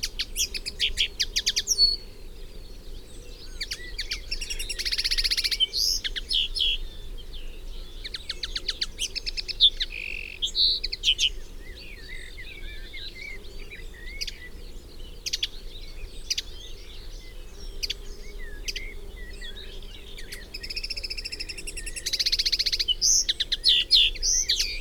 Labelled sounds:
Common Linnet (Linaria cannabina)